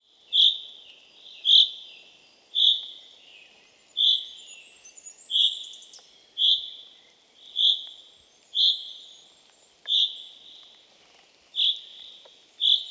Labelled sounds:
Common Chaffinch (Fringilla coelebs)
- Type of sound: rain call
- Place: Sainte-Colombe-sur-Guette, Aude, Occitanie, France
- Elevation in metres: 1200
- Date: 2021-05-09 14:30